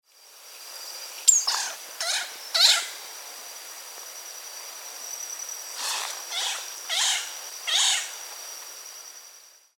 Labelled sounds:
Cream-backed Woodpecker (Campephilus leucopogon)
- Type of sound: song
- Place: Acambuco, Tartagal, Salta, Argentina
- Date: 2005-03-30